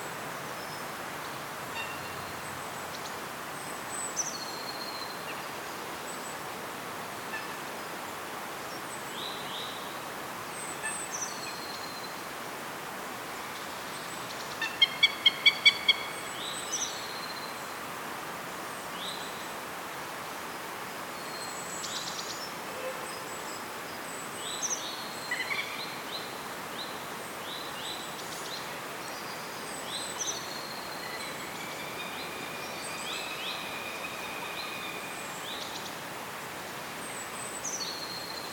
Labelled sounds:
Northern Goshawk (Accipiter gentilis)